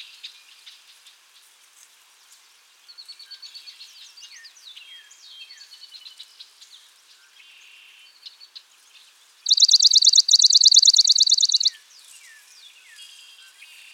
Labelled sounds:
Swamp Sparrow (Melospiza georgiana)
- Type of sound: song